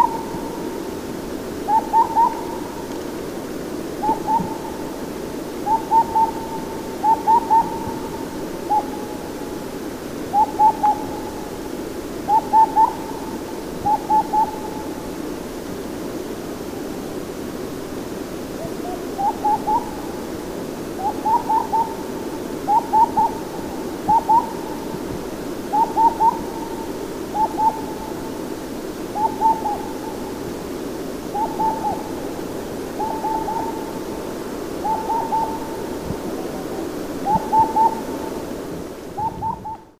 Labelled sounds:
Boreal Owl (Aegolius funereus)
- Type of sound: song